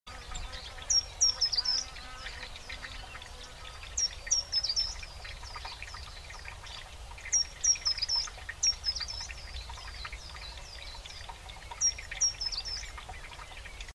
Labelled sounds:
Short-toed Treecreeper (Certhia brachydactyla)
- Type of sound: call
- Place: campos de hernán perea, sierra de segura, jaén, andalucía, Spain
- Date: 2017-04-13
- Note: Tarde con mucho viento en un manantial natural que suministra agua a un abrevadero de ganado. El chorro de agua que surge de la piedra ha labrado un cuenco natural donde beben y se bañan diversas especies de aves. La vegetación circundante consiste en un tupido bosque de chopos, pinos y también pinsapos y cedros, estas dos últimas especies traídas por el icona